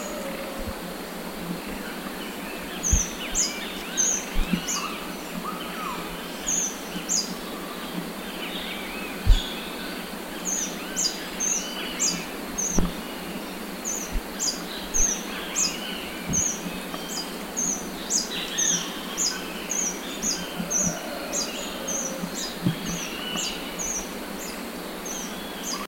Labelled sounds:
Scale-throated Hermit (Phaethornis eurynome)
- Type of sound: song